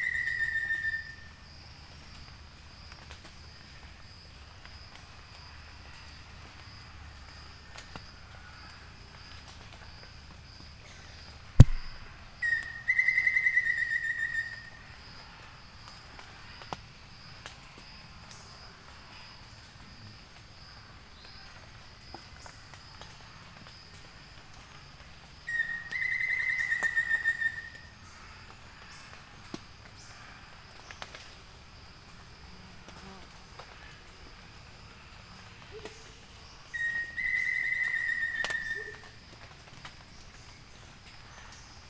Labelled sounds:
Black-faced Antthrush (Formicarius analis)
- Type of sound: song